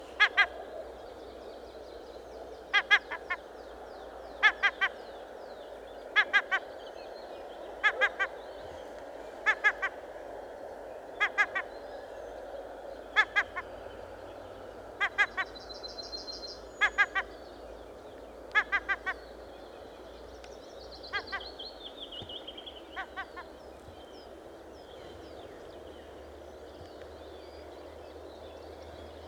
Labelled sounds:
Lesser Black-backed Gull (Larus fuscus)
- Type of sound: call
- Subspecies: barabensis
- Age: adult
- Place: Monetnyy, Gorod Berezovskiy, Sverdlovskaya oblast', Russian Federation
- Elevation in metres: 260
- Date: 2016-05-25 17:12
- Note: Steppe Gull (Larus barabensis) ID via photographs by Ralph Martin